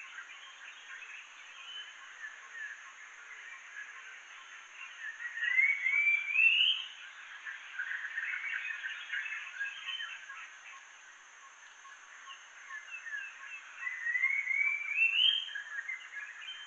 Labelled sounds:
Fraser's Rufous Thrush (Stizorhina fraseri)